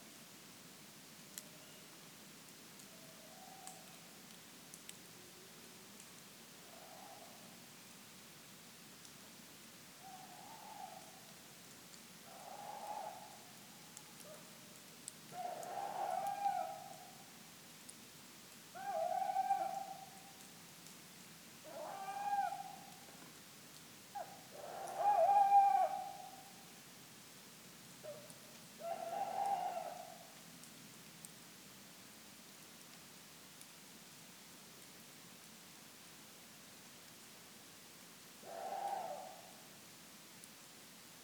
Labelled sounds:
Tawny Owl (Strix aluco)
- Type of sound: song